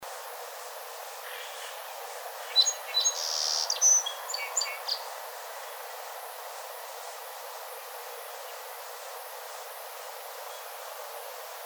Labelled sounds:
Song Sparrow (Melospiza melodia)
- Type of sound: song
- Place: Manomet Bird Observatory, Manomet, Plymouth County, Massachusetts, United States
- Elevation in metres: 20
- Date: 1994-04-17
- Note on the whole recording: Song from a male in coastal second growth around cranberry bog. Some 'tape wobble'